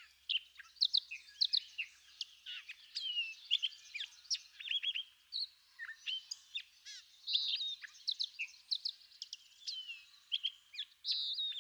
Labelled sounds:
Ocellated Thrasher (Toxostoma ocellatum)